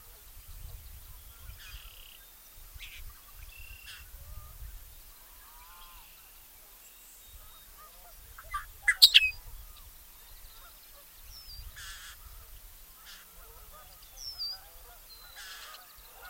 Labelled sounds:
Bobolink (Dolichonyx oryzivorus)
- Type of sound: song